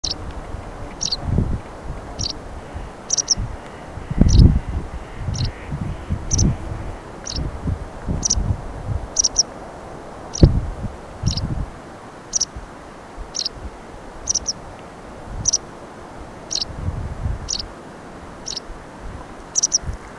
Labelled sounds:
White Wagtail (Motacilla alba)
- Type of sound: alarm call
- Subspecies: ocularis
- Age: adult
- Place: Momskiy Natsional'nyy Ulus, Sakha Republic, Russian Federation
- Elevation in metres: 340
- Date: 2018-07-10 06:00